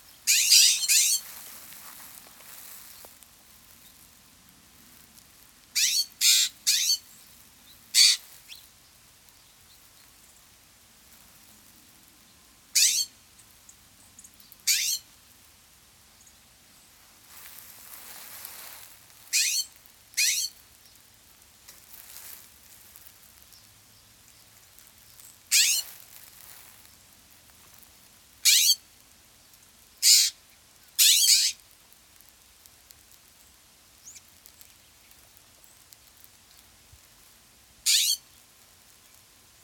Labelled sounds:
California Scrub Jay (Aphelocoma californica)
- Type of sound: alarm call